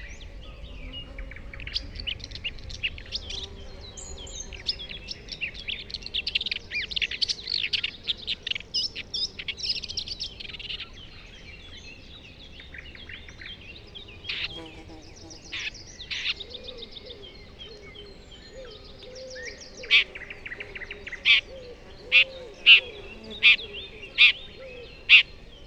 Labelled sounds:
Red-backed Shrike (Lanius collurio)
- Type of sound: song